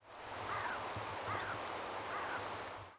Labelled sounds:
European Rock Pipit (Anthus petrosus)
- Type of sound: flight call
- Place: Türju, Saaremaa Parish, Saare County, Estonia
- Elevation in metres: 0
- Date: 2023-10-23 11:30